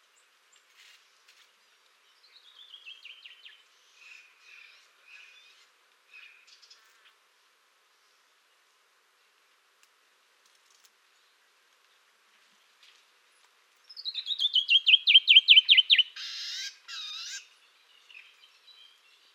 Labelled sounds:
Canyon Wren (Catherpes mexicanus)